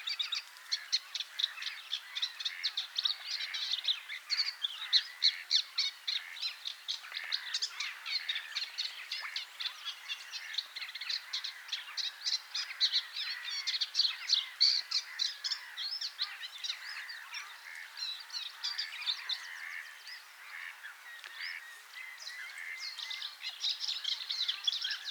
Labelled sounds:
Moustached Warbler (Acrocephalus melanopogon)
- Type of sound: song